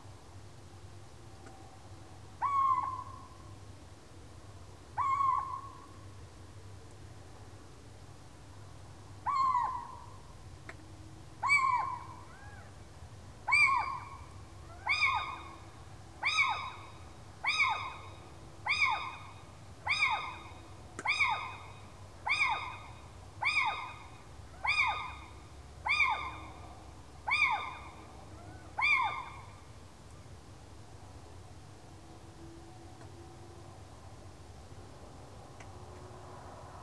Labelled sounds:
Little Owl (Athene noctua)